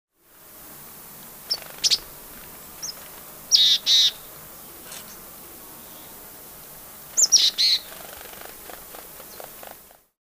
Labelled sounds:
Mountain Chickadee (Poecile gambeli)
- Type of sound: call, flight call
- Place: Big Laguna Lake, Cleveland National Forest (near Mount Laguna), San Diego County, California, United States
- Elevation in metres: 1600
- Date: 2018-11-17 09:25